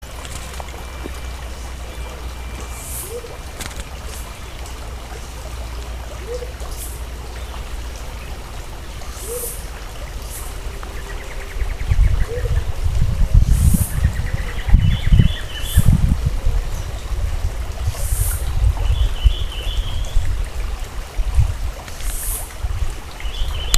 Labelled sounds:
Amazonian Motmot (Momotus momota)
- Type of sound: song
- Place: Iporá, State of Goiás, Brazil
- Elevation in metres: 600
- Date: 2022-10-17 08:10